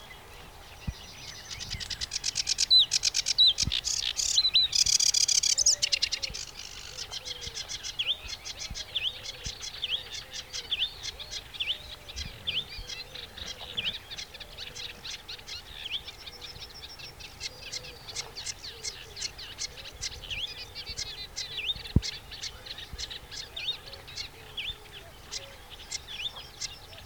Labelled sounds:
Sedge Warbler (Acrocephalus schoenobaenus)
- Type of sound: song
- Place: Gedser, Kroghage, Denmark
- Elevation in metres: 2
- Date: 2010-06-06 07:28